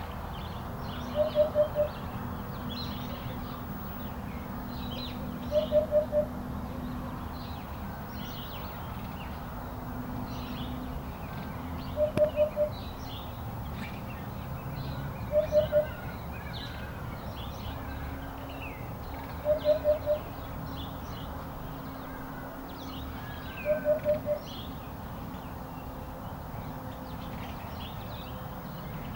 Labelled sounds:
African Hoopoe (Upupa africana)
- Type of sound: call